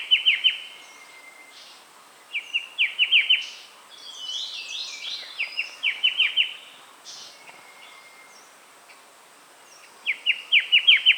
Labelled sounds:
Blyth's Shrike-babbler (Pteruthius aeralatus)
- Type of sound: song